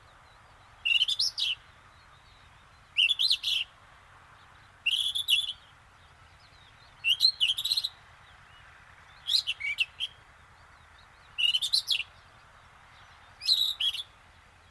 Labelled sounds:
Rufous-tailed Scrub Robin (Cercotrichas galactotes)
- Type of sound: song